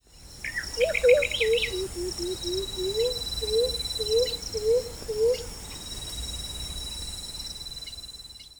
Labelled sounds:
Coppery-tailed Coucal (Centropus cupreicaudus)
- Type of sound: song
- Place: Chaminuka Lodge, Central Province, Zambia
- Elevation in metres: 1100
- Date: 2013-03-09 06:45